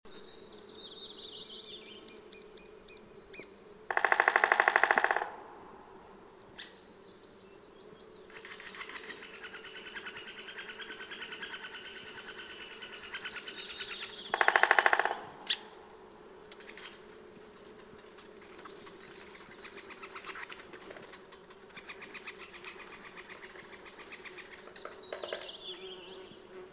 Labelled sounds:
Eurasian Three-toed Woodpecker (Picoides tridactylus)
- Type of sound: call, drumming
- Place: Tivedens National Park, Västergötland, Sweden
- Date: 2010-07-11 09:54
- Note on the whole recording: Drumming and calls from a family group